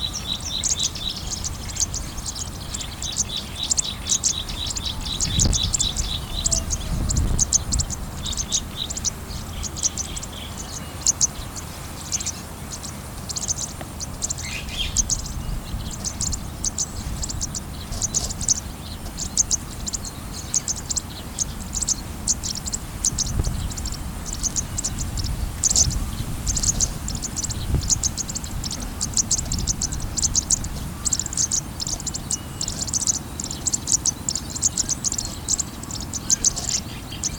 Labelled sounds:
Zitting Cisticola (Cisticola juncidis)
- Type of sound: call